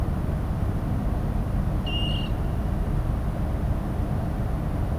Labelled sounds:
Water Rail (Rallus aquaticus)
- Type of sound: nocturnal flight call
- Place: Châlons-en-Champagne, Marne, Grand Est, France
- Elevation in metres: 80
- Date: 2020-04-17 01:00